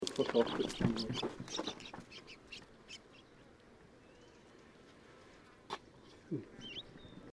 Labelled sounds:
Yemen Serin (Crithagra menachensis)
- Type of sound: call
- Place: Tanomah Tourist Park, Aseer Province, Saudi Arabia
- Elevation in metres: 2300
- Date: 2022-08-18 12:00